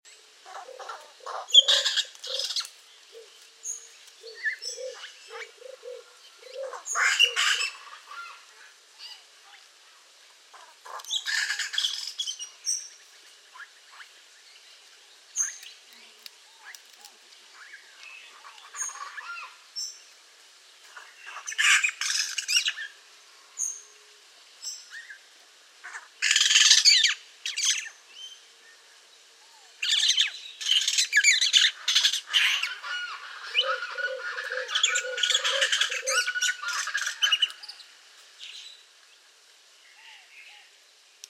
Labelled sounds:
Mexican Cacique (Cassiculus melanicterus)
- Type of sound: call
- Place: Copala, Concordia, Sinaloa, Mexico
- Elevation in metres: 500
- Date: 2019-04-22 10:43
- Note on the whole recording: about 15 birds, several vocalizing, all foraging down inside largely leafless tangles, 1-3 m up; some quiet periods between periods of vocalizing; interval altered at 4:46